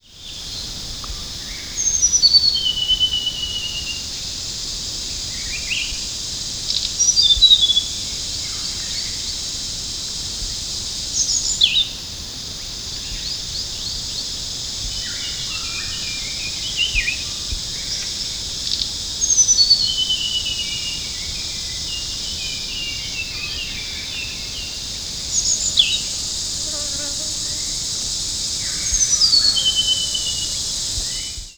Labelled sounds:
Blue-throated Blue Flycatcher (Cyornis rubeculoides)
- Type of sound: song
- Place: Doi Inthanon National Park, KM 13, Thailand
- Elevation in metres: 550
- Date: 1991-03-24
- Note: Same bird as XC464374